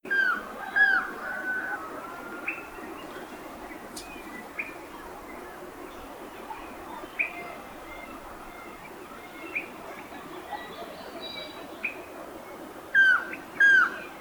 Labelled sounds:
Collared Trogon (Trogon collaris)
- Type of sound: call
- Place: El Astillero, Reserva Comunal, San Bartolomé Milpas Altas, Sacatepequez, Guatemala
- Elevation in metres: 2300
- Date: 2013-04-19 08:00
- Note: Originaly Pine-oak forest, second ground near crops